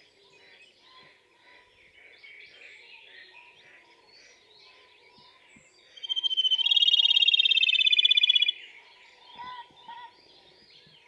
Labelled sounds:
Rufous-tailed Robin (Larvivora sibilans)